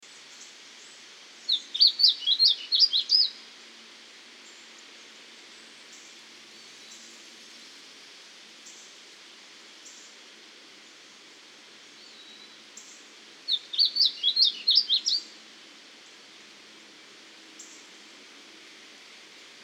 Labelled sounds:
Painted Bunting (Passerina ciris)
- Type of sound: song
- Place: Lake Cormorant, DeSoto County, Mississippi, United States
- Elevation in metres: 60
- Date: 2016-05-28 08:30
- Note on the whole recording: Heard singing in cottonwood trees. singing loudly immediately adjacent to MS river